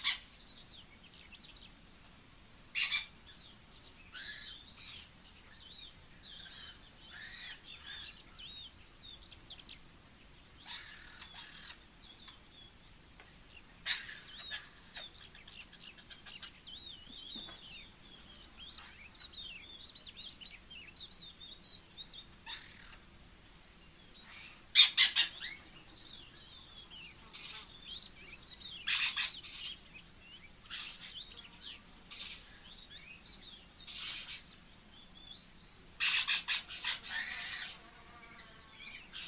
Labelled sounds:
Lesser Kestrel (Falco naumanni)